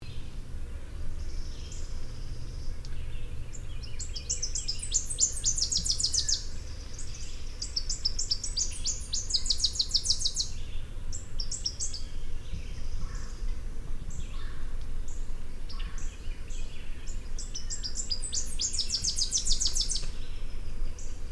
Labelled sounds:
Tennessee Warbler (Leiothlypis peregrina)
- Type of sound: song
- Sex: male
- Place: Missouri (near Arrow Rock), Saline County, Missouri, United States
- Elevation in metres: 200
- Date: 2017-05-08 08:57